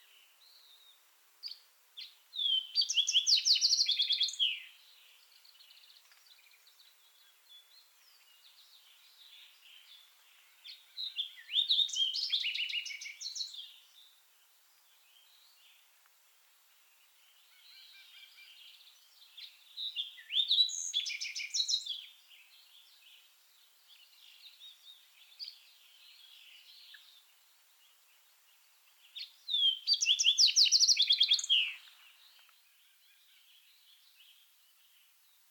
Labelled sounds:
Thick-billed Fox Sparrow (Passerella megarhyncha)
- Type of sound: song